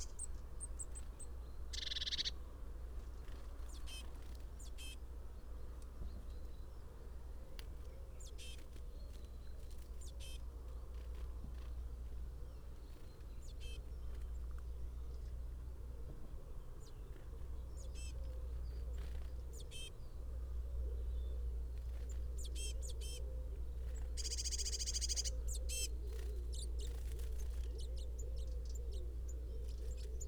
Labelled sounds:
Eurasian Blue Tit (Cyanistes caeruleus)
- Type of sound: call, flight call, song
- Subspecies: obscurus
- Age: adult
- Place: Ryedale District (near West Lutton), North Yorkshire, England, United Kingdom
- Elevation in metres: 80
- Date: 2023-01-28 06:53
- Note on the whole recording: Blue tit call ... song ... not edited ... background noise ... three birds in close proximity